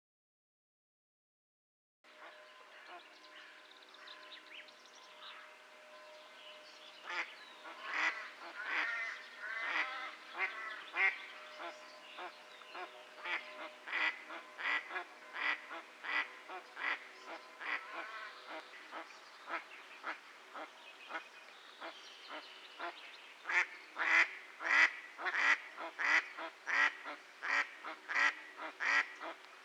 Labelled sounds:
Mallard (Anas platyrhynchos)
- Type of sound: call
- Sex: female, male
- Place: Egelsee, near Hofstetten, Landsberg am Lech, Oberbayern, Bayern, Germany
- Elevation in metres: 650
- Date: 2012-03-11 12:00